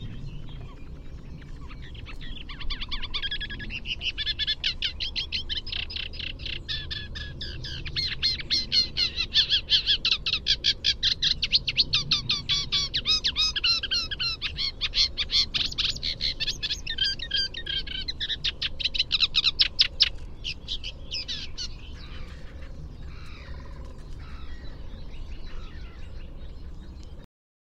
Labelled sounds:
Eurasian Reed Warbler (Acrocephalus scirpaceus)
- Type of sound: song